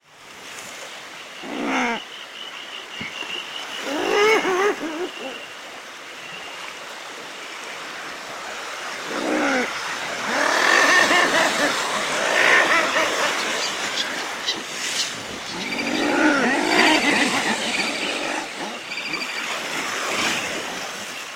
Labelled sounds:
Thick-billed Murre (Uria lomvia)
- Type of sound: call
- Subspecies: arra
- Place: St. Paul Island, Alaska, United States
- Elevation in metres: 10
- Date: 2012-06-01 9:55
- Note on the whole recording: Pair on (nesting?) cliffs